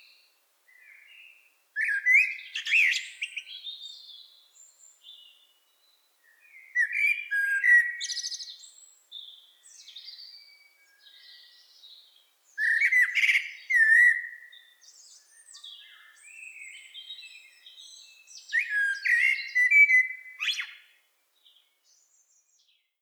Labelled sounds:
Common Blackbird (Turdus merula)
- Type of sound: dawn song